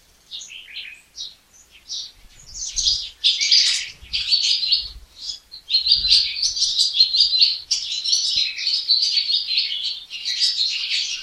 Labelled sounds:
Barn Swallow (Hirundo rustica)